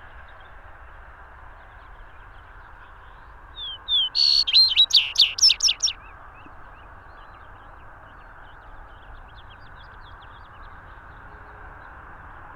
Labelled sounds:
Vesper Sparrow (Pooecetes gramineus)